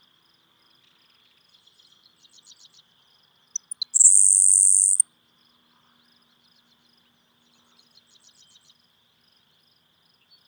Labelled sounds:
Grasshopper Sparrow (Ammodramus savannarum)
- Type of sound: song